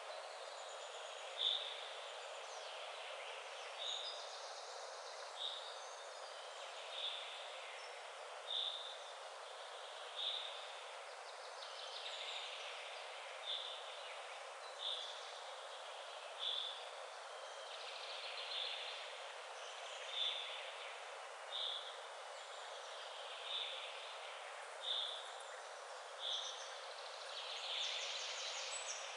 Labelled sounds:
Common Chaffinch (Fringilla coelebs)